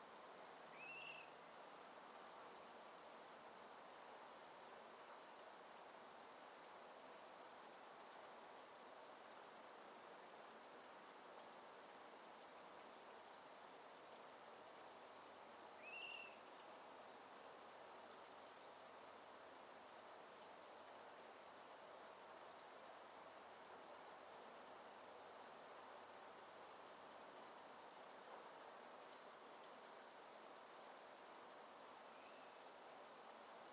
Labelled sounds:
Water Rail (Rallus aquaticus)
- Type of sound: nocturnal flight call